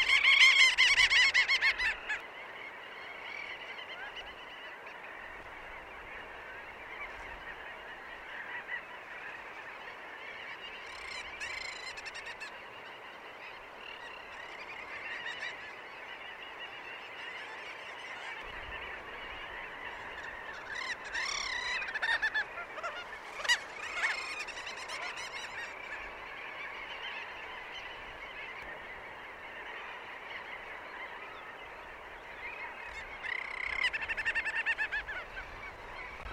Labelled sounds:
Little Auk (Alle alle)